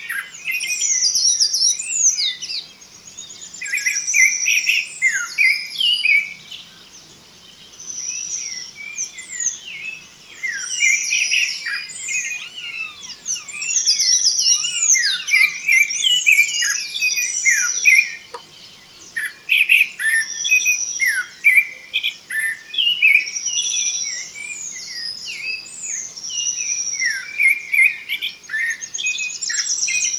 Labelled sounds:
Rufous-bellied Thrush (Turdus rufiventris)
- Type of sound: song